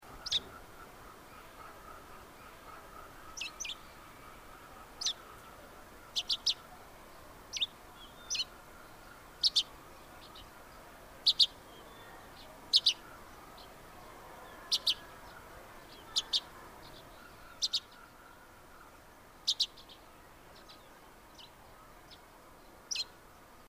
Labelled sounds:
Plain-backed Sparrow (Passer flaveolus)
- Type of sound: call
- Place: Bagan, Myanmar
- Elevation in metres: 125
- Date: 2011-01-13 06:40